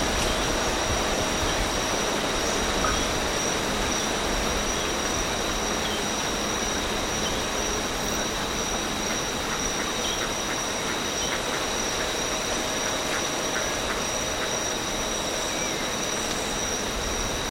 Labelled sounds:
Trinidad Piping Guan (Pipile pipile)
- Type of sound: call